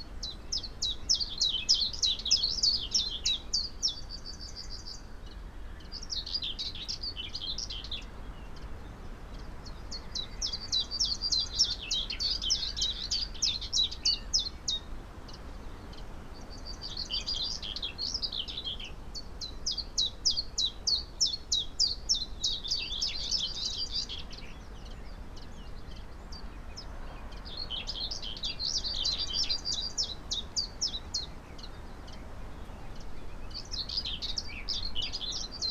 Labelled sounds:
Common Chiffchaff (Phylloscopus collybita)